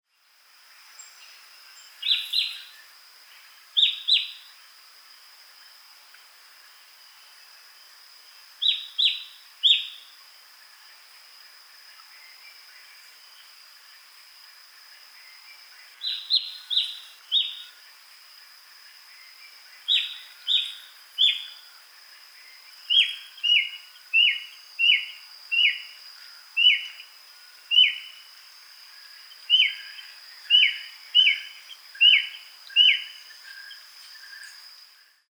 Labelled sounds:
Red-tailed Greenbul (Criniger calurus)
- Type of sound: call
- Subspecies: emini
- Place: Buhoma, Bwindi Impenetrable Forest, Uganda
- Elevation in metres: 1500
- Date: 2015-03-01 09:01
- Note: Habitat: secondary evergreen forest, primary evergreen forest